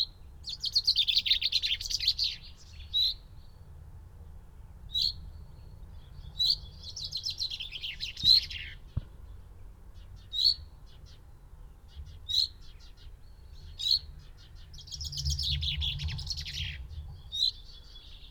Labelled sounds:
Common Chaffinch (Fringilla coelebs)